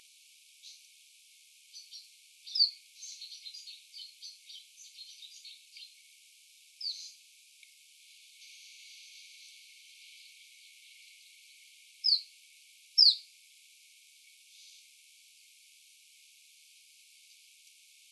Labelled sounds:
Iberian Chiffchaff (Phylloscopus ibericus)
- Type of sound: call
- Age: adult
- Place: Acceso A Padul V (near Padul), Granada, Andalusia, Spain
- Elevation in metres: 750
- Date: 2023-09-10 08:45